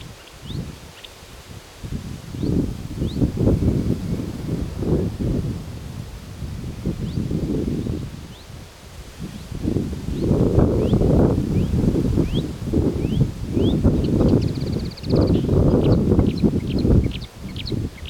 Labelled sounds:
Marsh Warbler (Acrocephalus palustris)
- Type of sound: song